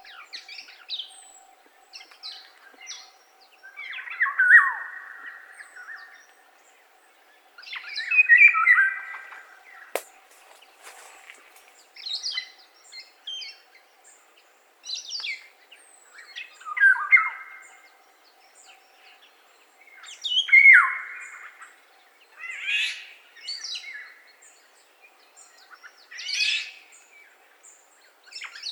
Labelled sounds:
Eurasian Golden Oriole (Oriolus oriolus)